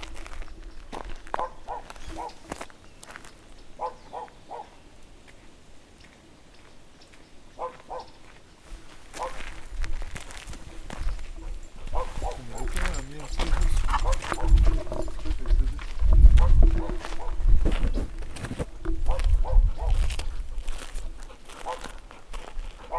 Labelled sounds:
White-throated Tyrannulet (Mecocerculus leucophrys)
- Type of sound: call